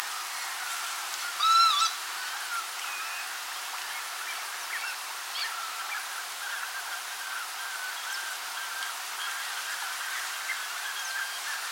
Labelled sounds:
Northern Lapwing (Vanellus vanellus)
- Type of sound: call
- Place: Nordfriesland (near Reußenköge), Schleswig-Holstein, Germany
- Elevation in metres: 0
- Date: 2018-09-16 20:30